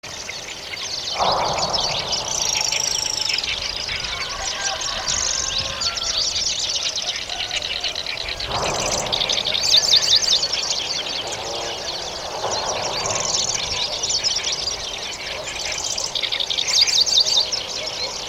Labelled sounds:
Pallas's Grasshopper Warbler (Helopsaltes certhiola)
- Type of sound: call, song
- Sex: male
- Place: Novoselskoye, Spasskiy rayon, Primorskiy kray, Russian Federation
- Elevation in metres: 70
- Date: 2015-05-25 05:00